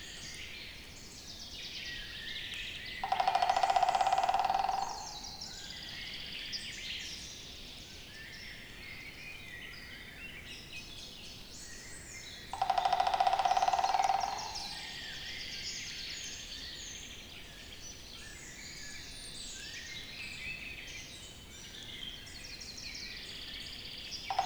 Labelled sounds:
White-backed Woodpecker (Dendrocopos leucotos)
- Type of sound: drumming